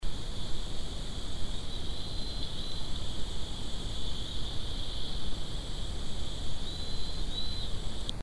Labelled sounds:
Trinidad Euphonia (Euphonia trinitatis)
- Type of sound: song
- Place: Colombia Turipana, Municipio Tubara, 22 km al W de Barranquilla, Atlantico, Colombia
- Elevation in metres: 2
- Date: 2000-11-05